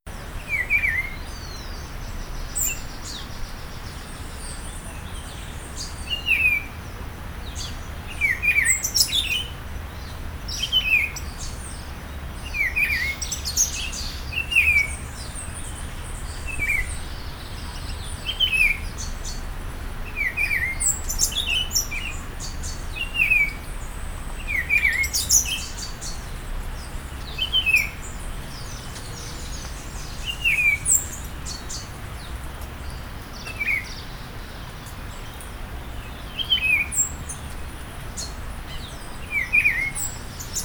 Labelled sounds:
Buff-throated Saltator (Saltator maximus)
- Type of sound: song
- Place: El Valle de Antón, Coclé Province, Panama
- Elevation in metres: 600
- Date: 2017-09-24 07:38
- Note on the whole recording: Saltator was perched about 3 m above me. Recording was normalized to -3 dB